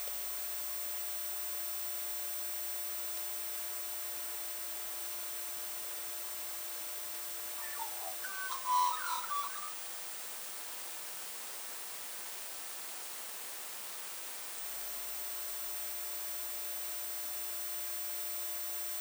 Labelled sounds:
Australian Magpie (Gymnorhina tibicen)
- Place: Bundoora, Banyule City, Victoria, Australia
- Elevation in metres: 90
- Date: 2021-09-12 04:30
- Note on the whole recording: Two birds gave this call at some distance from one another for about 10 days in early spring. Now 19 September 2021 and the calling has stopped. The calls were given in full darkness way before dawn. Call modified using high pass and normalise filter